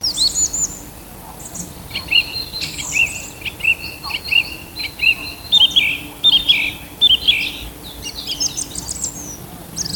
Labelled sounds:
Song Thrush (Turdus philomelos)
- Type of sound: song
- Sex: male
- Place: Višnjevac, Općina Osijek, Osječko-baranjska županija, Croatia
- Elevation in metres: 90
- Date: 2021-04-01 18:30